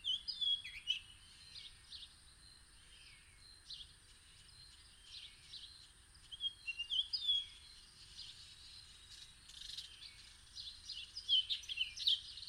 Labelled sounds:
Orchard Oriole (Icterus spurius)
- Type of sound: song